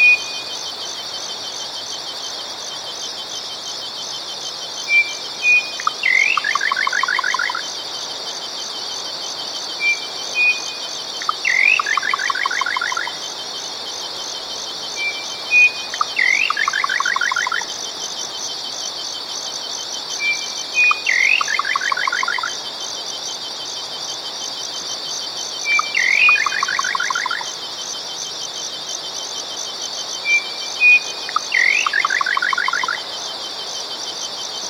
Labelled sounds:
Little Nightjar (Setopagis parvula)
- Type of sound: song